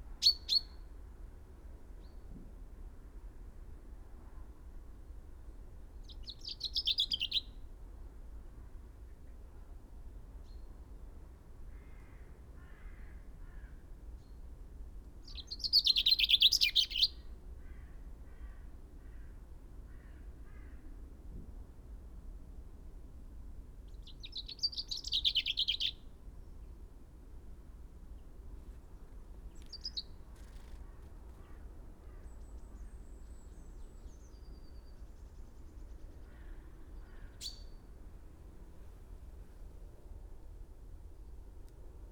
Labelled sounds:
Common Chaffinch (Fringilla coelebs)